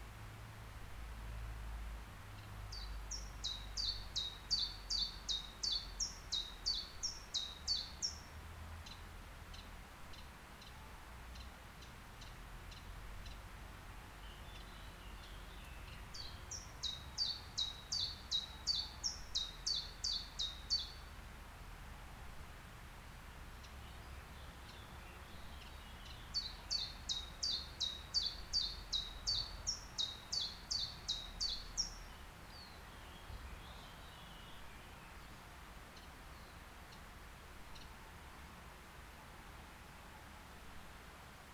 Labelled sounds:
Common Chiffchaff (Phylloscopus collybita)